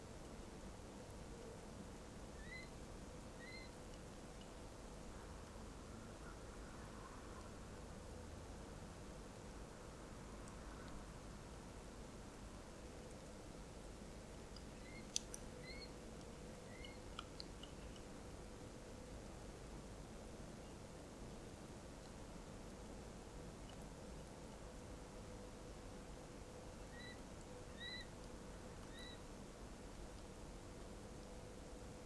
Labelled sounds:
Little Grebe (Tachybaptus ruficollis)
- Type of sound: nocturnal flight call
- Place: Moeskroen, Henegouwen, Waals Gewest, Belgium
- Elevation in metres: 40
- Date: 2021-03-09 00:30
- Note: weeh-call